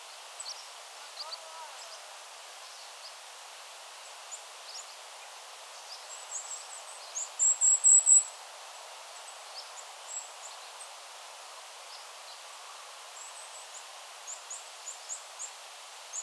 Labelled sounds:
Goldcrest (Regulus regulus)